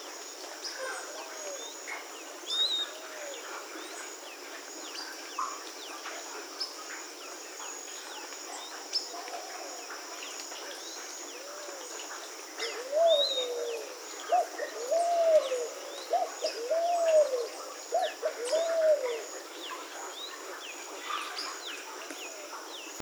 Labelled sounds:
Pale-vented Pigeon (Patagioenas cayennensis)
- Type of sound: song